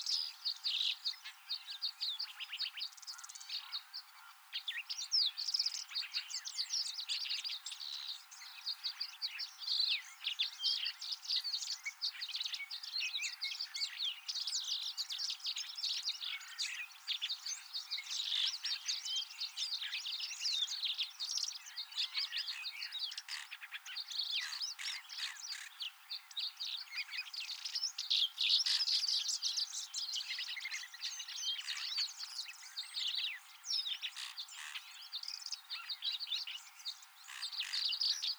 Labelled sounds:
Lark Sparrow (Chondestes grammacus)
- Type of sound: song